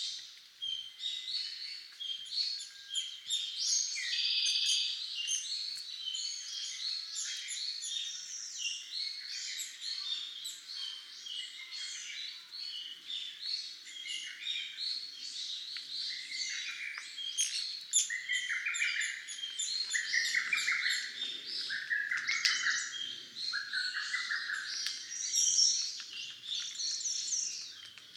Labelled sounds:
Japanese Pygmy Woodpecker (Yungipicus kizuki)
- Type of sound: call